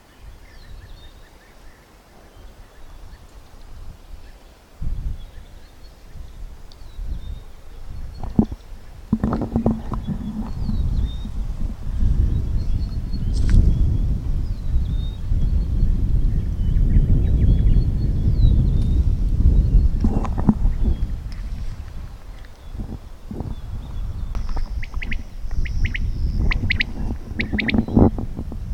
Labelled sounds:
Common Quail (Coturnix coturnix)
- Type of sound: call